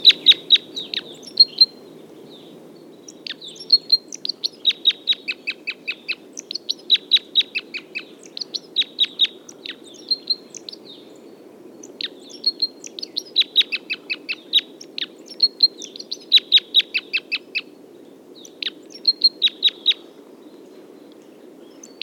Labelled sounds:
Red Crossbill (Loxia curvirostra)
- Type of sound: flight call, song
- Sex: male
- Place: Grassy Hollow, Angeles National Forest, Los Angeles County, California, United States
- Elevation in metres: 2200
- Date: 2020-01-25 08:19
- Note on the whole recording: Type 2red crossbill songs and flight calls with evening grosbeak type 1 flight calls and other vocalizations in the background. Recorded on a hill with Jeffrey pine and white fir. Some of both species were feedling on Jeffrey pine cone seeds. There were numerous male red crossbills singing in the area. Equipment: Sony PCM-M10 and a Sennheiser ME62 equipped with a Telinga 22 inch parabola, hand-held